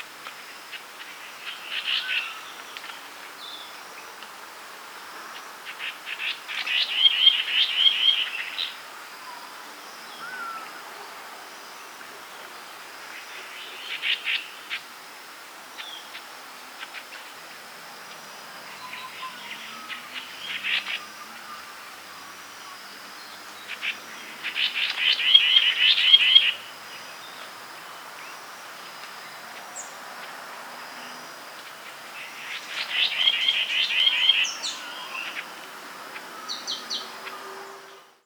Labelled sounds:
Cape Batis (Batis capensis)
- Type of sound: song